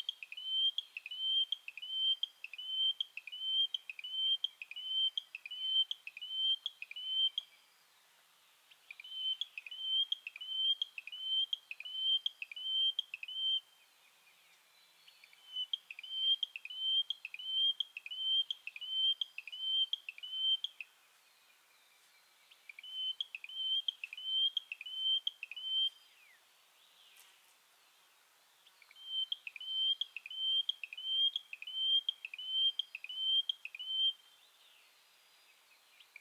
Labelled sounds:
Taiwan Bush Warbler (Locustella alishanensis)
- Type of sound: song